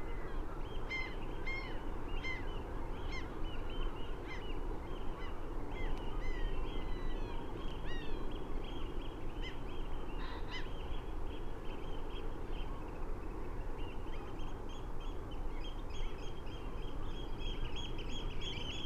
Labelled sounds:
Common Gull (Larus canus)